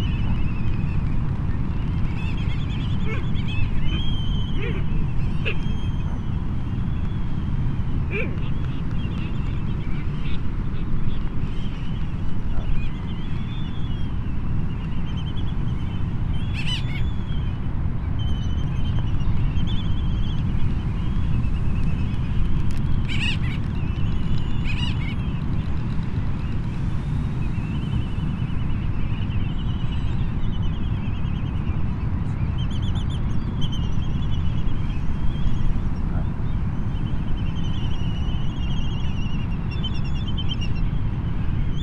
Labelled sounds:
Red-tailed Tropicbird (Phaethon rubricauda)
- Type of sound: call